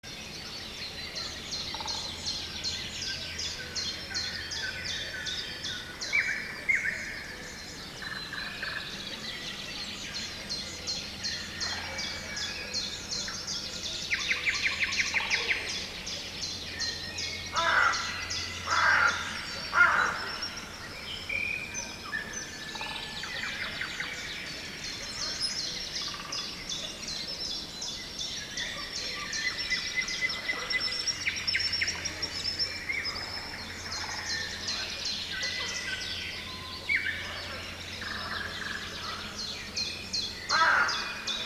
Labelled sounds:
Common Chiffchaff (Phylloscopus collybita)
- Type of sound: song
- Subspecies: abietinus
- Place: Kokshamary, Zvenigovsky District, Mari El Republic, Russian Federation
- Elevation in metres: 50
- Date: 2021-05-11 06:30